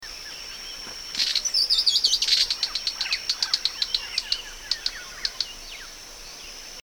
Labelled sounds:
Green Kingfisher (Chloroceryle americana)
- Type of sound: song
- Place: Piso Firme, San Ignacio, José Miguel de Velasco, Departamento de Santa Cruz, Bolivia
- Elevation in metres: 170
- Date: 2019-12-20 06:15